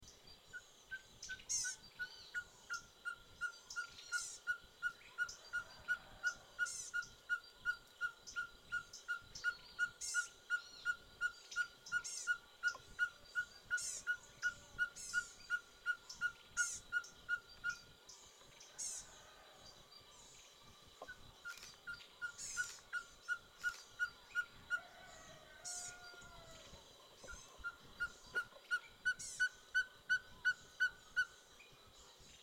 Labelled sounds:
Ferruginous Pygmy Owl (Glaucidium brasilianum)
- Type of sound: song
- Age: adult
- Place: Rancho Tierra Colorada, Mexico
- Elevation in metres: 800
- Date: 2021-11-18 08:00